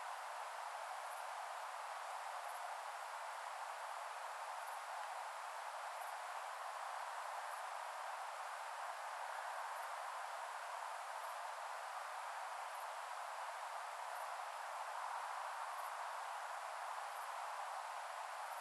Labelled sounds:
Tawny Owl (Strix aluco)
- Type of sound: call